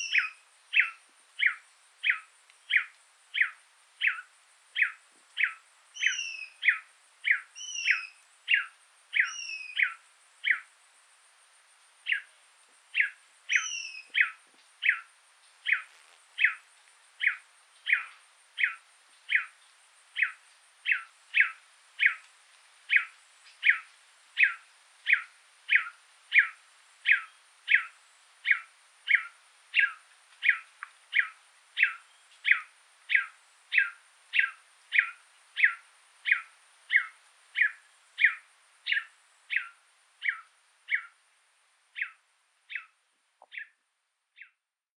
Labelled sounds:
Grey-headed Bristlebill (Bleda canicapillus)
- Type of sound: call